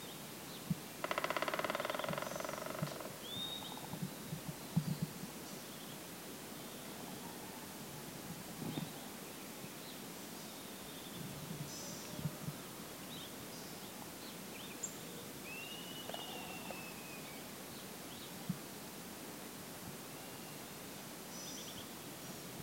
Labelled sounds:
Guayaquil Woodpecker (Campephilus gayaquilensis)
- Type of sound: drumming